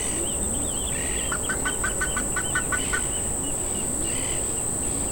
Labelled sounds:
Plumbeous Ibis (Theristicus caerulescens)
- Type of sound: flight call
- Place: Bosque de los Constituyentes, Rosario, Argentina
- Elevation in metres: 20
- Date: 2024-02-11 09:37
- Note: Individuo solitario vocalizando mientras volaba a baja altura por un bañado inundable, en las cercanías del Arroyo Ludueña. Solitary individual vocalizing while flying at low altitude through a floodplain, in the vicinity of Arroyo Ludueña